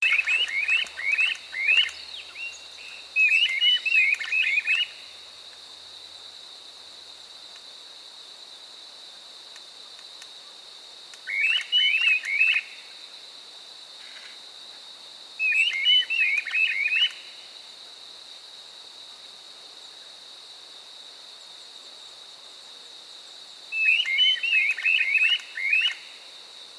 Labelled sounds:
Streamer-tailed Tyrant (Gubernetes yetapa)
- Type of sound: song
- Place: Ouro Preto, Minas Gerais, Brazil
- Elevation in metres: 1100
- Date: 2013-04-25 17:24